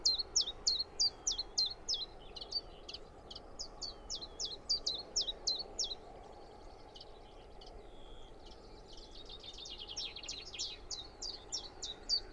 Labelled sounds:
Common Chiffchaff (Phylloscopus collybita)
- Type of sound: song
- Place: Ryedale District (near Helperthorpe), North Yorkshire, England, United Kingdom
- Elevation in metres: 80
- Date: 2022-06-02 08:36